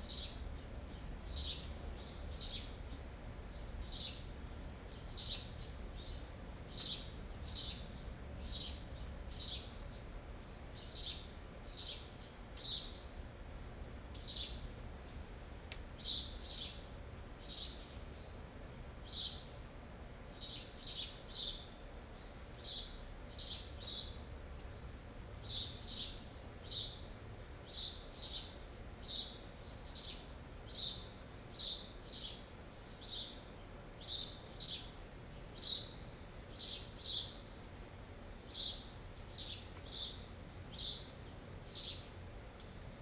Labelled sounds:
House Sparrow (Passer domesticus)